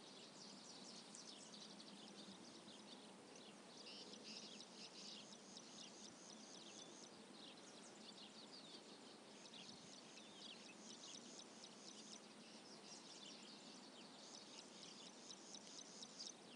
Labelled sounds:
Black Francolin (Francolinus francolinus)
- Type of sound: song